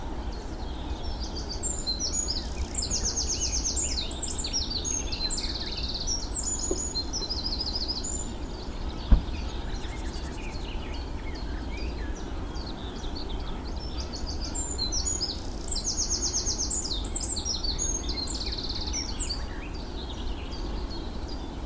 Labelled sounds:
Eurasian Wren (Troglodytes troglodytes)
- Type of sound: song
- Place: Linden, Cuijk, Noord-Brabant, Netherlands
- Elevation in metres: 10
- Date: 2021-04-29 06:21